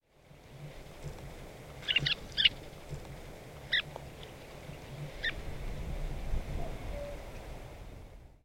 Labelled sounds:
Long-toed Stint (Calidris subminuta)
- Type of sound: flight call
- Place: Muraviovka Park, Russian Federation
- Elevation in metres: 120
- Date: 2016-05-22 15:22